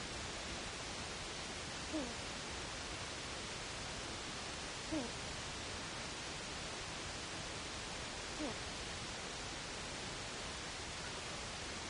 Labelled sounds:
Spruce Grouse (Canachites canadensis)